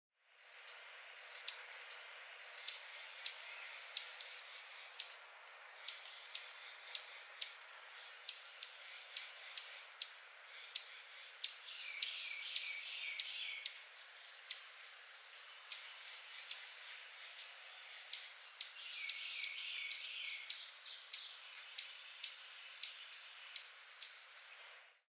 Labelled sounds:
Ovenbird (Seiurus aurocapilla)
- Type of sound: call
- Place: Oak Hammock Trail, Merritt Island NWR, Brevard County, Florida, United States
- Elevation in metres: 0
- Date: 2013-09-25 08:53